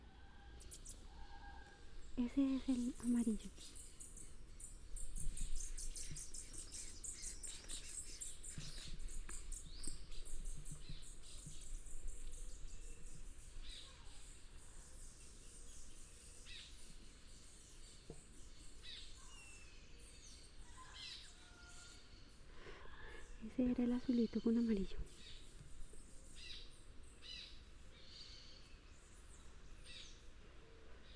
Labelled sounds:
Yellow-tufted Dacnis (Dacnis egregia)
- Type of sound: song
- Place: Honda, Tolima, Finca El Tambor, Colombia
- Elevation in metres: 280
- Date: 2015-10-22 07:00
- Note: Grabación normalizada a -3dB Habitat: Borde entre fragmento de bosque y potrero Fue observado con una hembra, un juvenil, Danis cayana